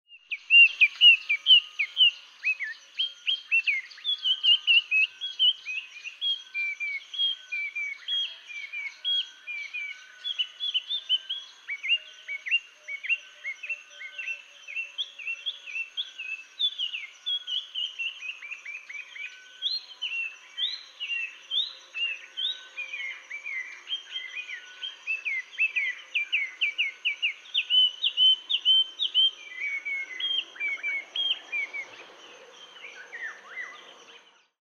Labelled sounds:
Bearded Scrub Robin (Cercotrichas quadrivirgata)
- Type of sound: song
- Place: Mutulanganga area, Southern province, Zambia
- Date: 2017-12-05 05:45